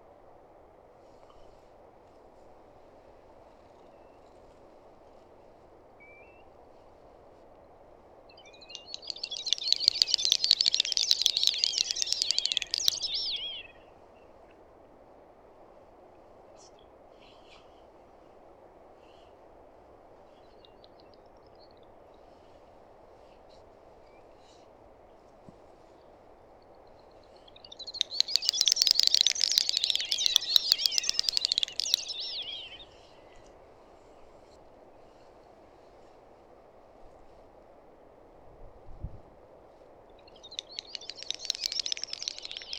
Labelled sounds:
Great Snipe (Gallinago media)
- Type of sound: song